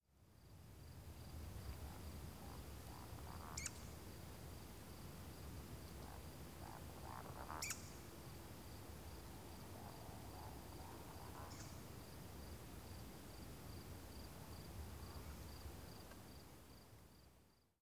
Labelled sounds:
Eurasian Woodcock (Scolopax rusticola)
- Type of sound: aberrant, song
- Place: Naturpark Stromberg-Heuchelberg, Baden-Württemberg, Germany
- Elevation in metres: 300
- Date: 2022-06-12 22:20
- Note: Extract of XC737132. Volume +10 dB. Equipment: Sony PCM-D100. Recording set Aberrant song of a Eurasian Woodcock Scolopax rusticola